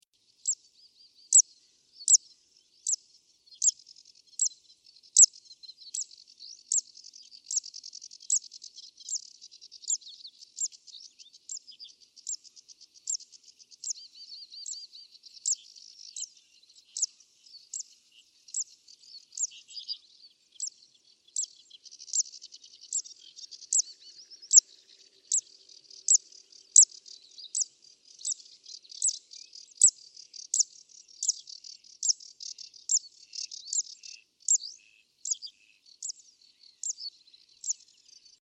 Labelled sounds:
Zitting Cisticola (Cisticola juncidis)
- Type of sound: song
- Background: Rietzanger)
- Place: Achterhaven Zeebrugge, West-Vlaanderen, Belgium
- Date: 2008-04-27 10:10